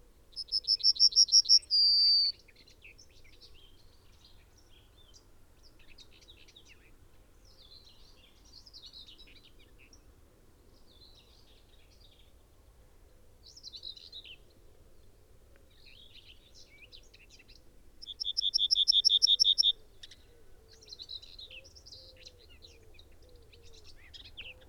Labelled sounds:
Yellowhammer (Emberiza citrinella)
- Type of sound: song